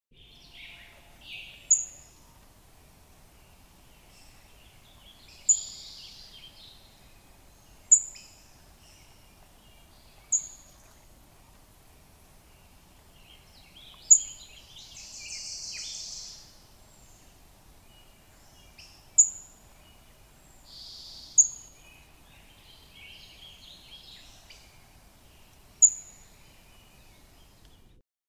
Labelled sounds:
Pacific-slope Flycatcher (Empidonax difficilis)
- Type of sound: call
- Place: Cougar Mountain, King Co., WA, United States
- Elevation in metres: 411
- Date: 2009-06-07 8:21
- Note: 'Seet' call as described in Birds of North America